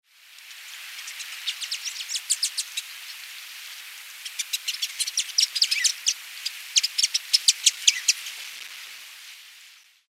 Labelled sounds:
Plumbeous Sierra Finch (Geospizopsis unicolor)
- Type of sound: song
- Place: Putre, Parinacota, I Region, Chile
- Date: 2001-07-29